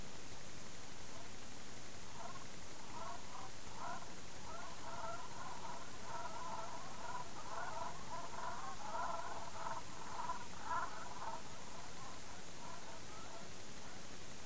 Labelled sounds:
Brant Goose (Branta bernicla)
- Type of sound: flight call
- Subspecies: hrota
- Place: Tacumshin Lake (East End), County Wexford, Ireland
- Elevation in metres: 0
- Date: 2022-04-02 02:30